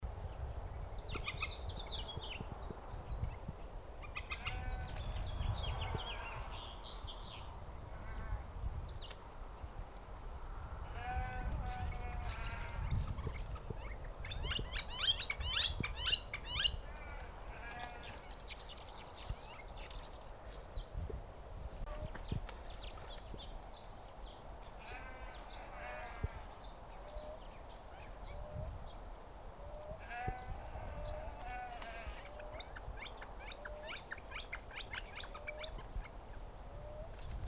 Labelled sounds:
Gilded Flicker (Colaptes chrysoides)
- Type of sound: call
- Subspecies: brunnescens
- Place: El Rosario, Baja California, Mexico
- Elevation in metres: 100
- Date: 2006-05-07